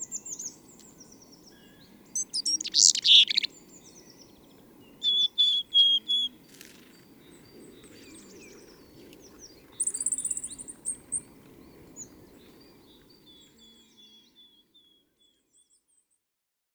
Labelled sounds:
Willow Tit (Poecile montanus)
- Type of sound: song